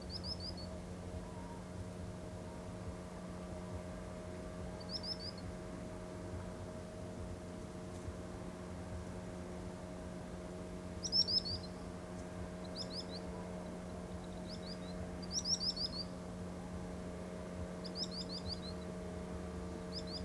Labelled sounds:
Common Sandpiper (Actitis hypoleucos)
- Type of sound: call